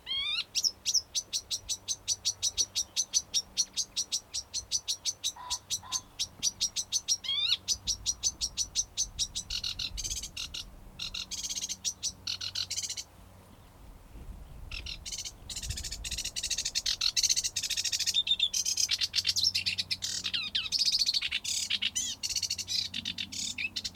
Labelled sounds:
Sedge Warbler (Acrocephalus schoenobaenus)
- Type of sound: song